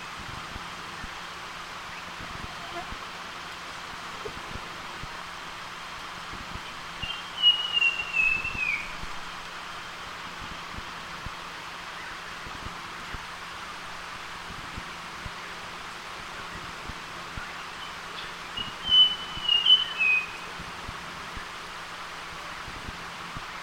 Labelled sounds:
Northern Fantail (Rhipidura rufiventris)